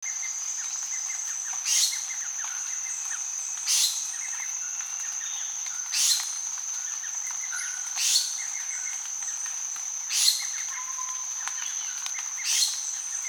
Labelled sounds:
Black-cheeked Gnateater (Conopophaga melanops)
- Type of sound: song
- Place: Taquara - Belmonte, Bahia, Brazil
- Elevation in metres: 220
- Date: 2018-08-08 06:00
- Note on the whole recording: FCF 2457